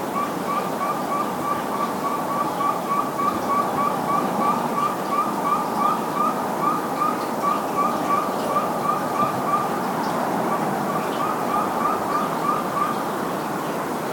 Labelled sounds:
Northern Saw-whet Owl (Aegolius acadicus)